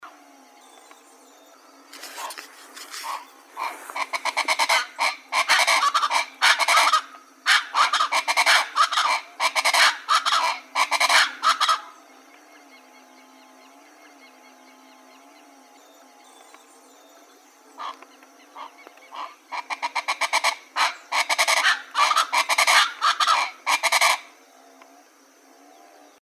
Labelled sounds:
Colombian Chachalaca (Ortalis columbiana)
- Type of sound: song
- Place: Finca Getzemani, Colombia
- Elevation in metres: 1500
- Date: 2020-09-10 16:00
- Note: grupo 4 individuos, no todos vocalizan